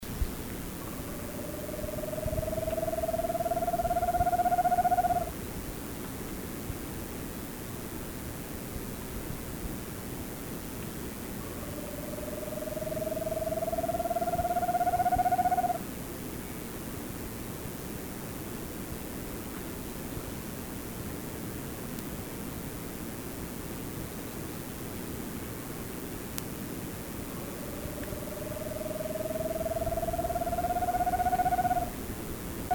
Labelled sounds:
Undulated Antpitta (Grallaria squamigera)
- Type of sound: song
- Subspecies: squamigera
- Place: Azuay: 5.5 km SW Molleturo, Ecuador
- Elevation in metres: 3300
- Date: 1991-03-03